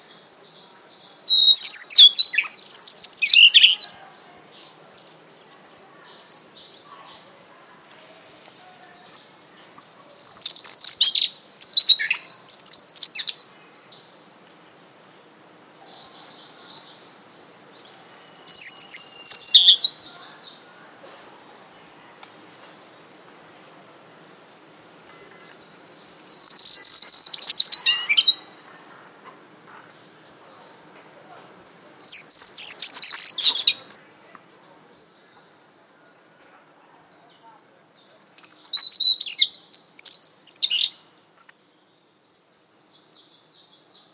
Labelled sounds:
Himalayan Shortwing (Brachypteryx cruralis)
- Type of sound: song
- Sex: male
- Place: Doi Inthanon National Park, Thailand
- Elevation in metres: 2600
- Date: 2014-03-04 08:00
- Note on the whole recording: One male on the ground at edge of summit marsh